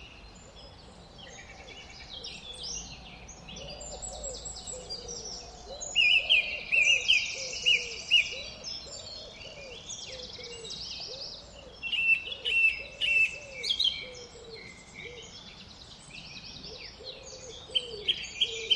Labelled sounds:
Song Thrush (Turdus philomelos)
- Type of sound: song